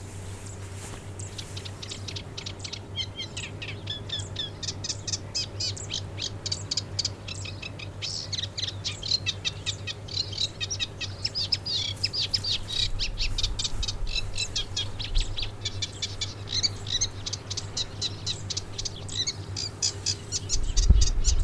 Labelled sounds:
Eurasian Reed Warbler (Acrocephalus scirpaceus)
- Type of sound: call
- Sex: male
- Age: adult
- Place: Parc Natural del Delta de l'Ebre (near Camarles), Tarragona, Catalonia, Spain
- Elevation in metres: 0
- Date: 2022-05-15 07:26